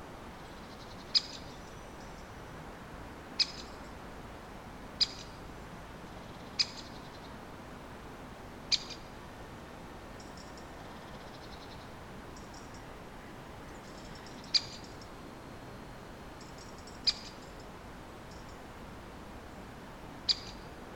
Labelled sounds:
Great Spotted Woodpecker (Dendrocopos major)
- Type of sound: call